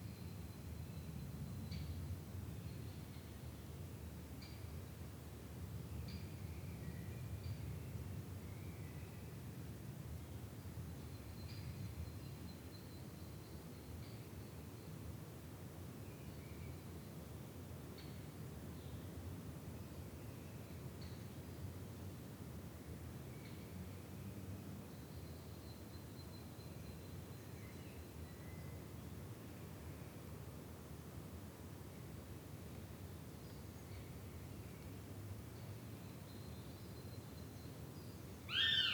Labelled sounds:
Northern Goshawk (Accipiter gentilis)